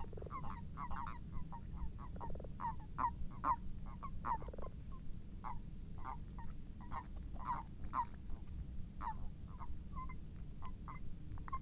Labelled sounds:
Common Toad (Bufo bufo)
- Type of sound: advertisement call